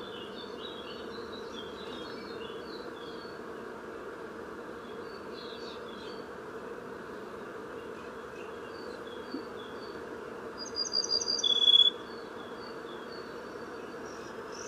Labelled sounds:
Ortolan Bunting (Emberiza hortulana)
- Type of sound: song